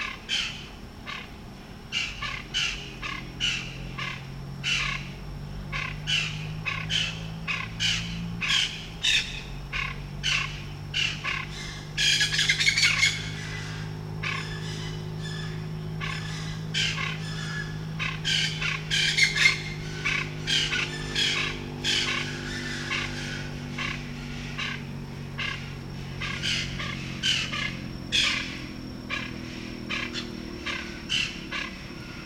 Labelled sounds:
Plain Chachalaca (Ortalis vetula)
- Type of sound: call